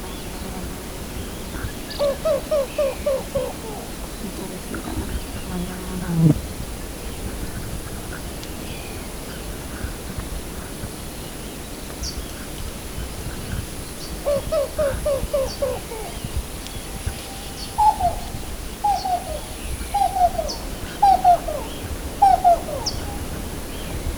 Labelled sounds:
White-throated Tapaculo (Scelorchilus albicollis)
- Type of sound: call, song
- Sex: female, male
- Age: adult
- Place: Olmue, Marga Marga, Valparaíso, Chile
- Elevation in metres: 440
- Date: 2023-01-04 07:00